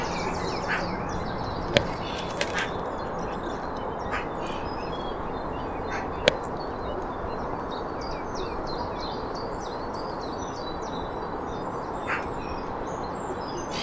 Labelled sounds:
Eurasian Magpie (Pica pica)
- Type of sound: call
- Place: Norwich, Norfolk, England, United Kingdom
- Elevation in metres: 10
- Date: 2017-04-08 07:00